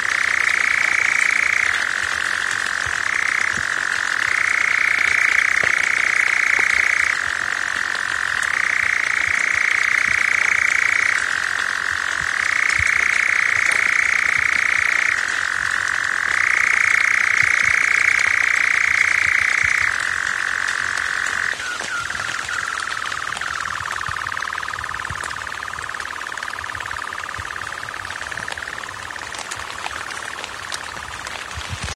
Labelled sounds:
European Nightjar (Caprimulgus europaeus)
- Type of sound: song